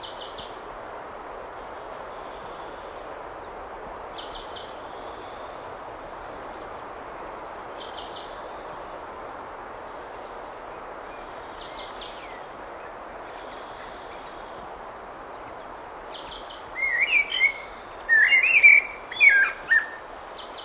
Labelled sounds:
Common Blackbird (Turdus merula)
- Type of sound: song